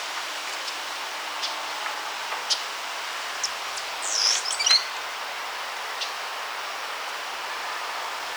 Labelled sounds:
Whitehead's Spiderhunter (Arachnothera juliae)
- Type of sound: call, flight call
- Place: Sabah (near Ranau), Bahagian Pantai Barat, Sabah, Malaysia
- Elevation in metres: 1600
- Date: 1982-11-02 10:30
- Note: One bird flying and landing in treetops